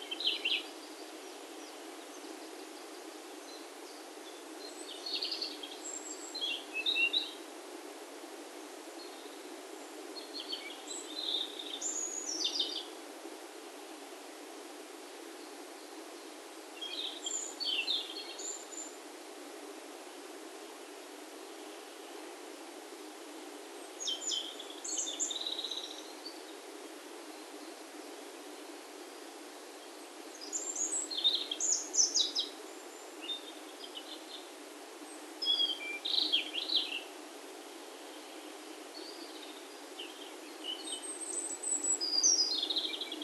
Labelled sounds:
European Robin (Erithacus rubecula)
- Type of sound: song